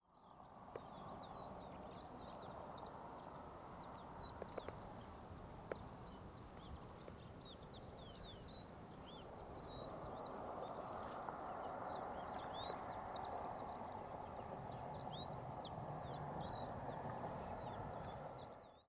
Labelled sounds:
Temminck's Lark (Eremophila bilopha)
- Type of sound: song
- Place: Har parot road, Israel
- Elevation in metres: 420
- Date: 2020-03-12 08:30